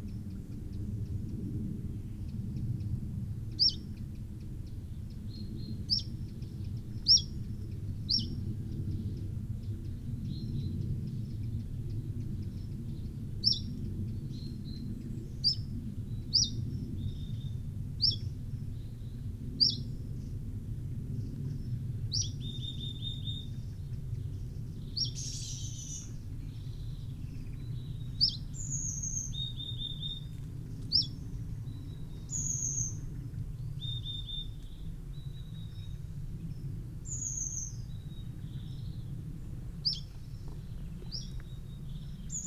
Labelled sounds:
Common Chiffchaff (Phylloscopus collybita)
- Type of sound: call